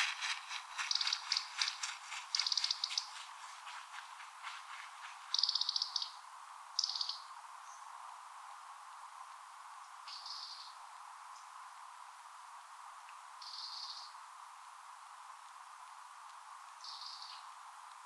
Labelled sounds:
Red-breasted Flycatcher (Ficedula parva)
- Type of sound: call